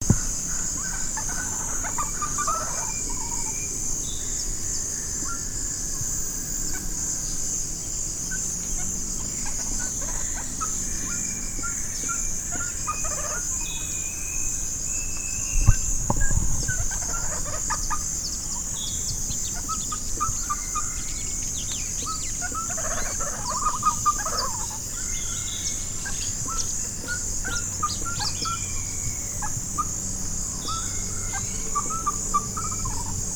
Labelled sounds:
Pale-vented Bush-hen (Amaurornis moluccana)
- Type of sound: call
- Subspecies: moluccana
- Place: Manokwari Barat (near Manokwari), Kabupaten Manokwari, Papua Barat, Indonesia
- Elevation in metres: 10
- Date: 2017-09-24 10:00